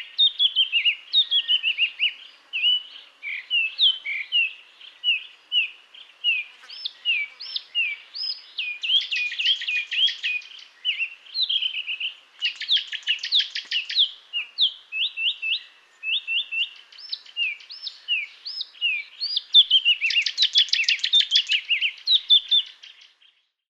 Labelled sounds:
Bearded Scrub Robin (Cercotrichas quadrivirgata)